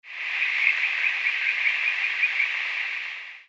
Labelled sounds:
Yellow-breasted Crake (Laterallus flaviventer)
- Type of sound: song
- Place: Saladillo, Buenos Aires, Argentina
- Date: 2002-12-08
- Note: 99% From Birds Sounds of Southern South America by Lopez-Lanus (2008)